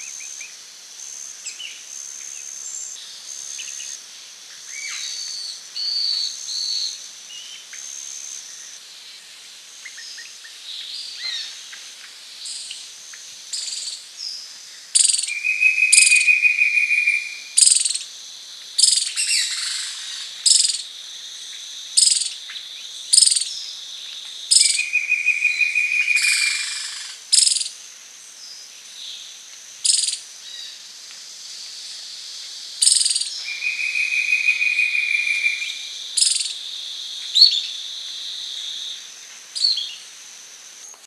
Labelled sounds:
Scaled Antbird (Drymophila squamata)